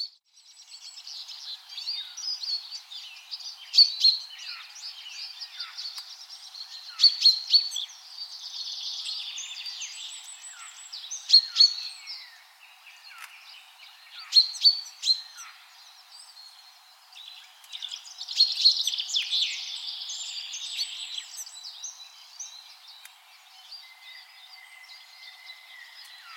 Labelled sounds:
Eurasian Jay (Garrulus glandarius)